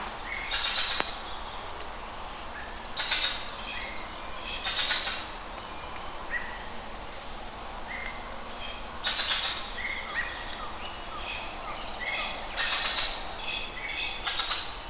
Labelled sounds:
Tufted Jay (Cyanocorax dickeyi)
- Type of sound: call
- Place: Barranca Rancho Liebre, Sinaloa, Mexico
- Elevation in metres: 1900
- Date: 2002-04-03 06:00
- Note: ID certainty 100%. (Archiv. tape 145 side B track 19 seq. A)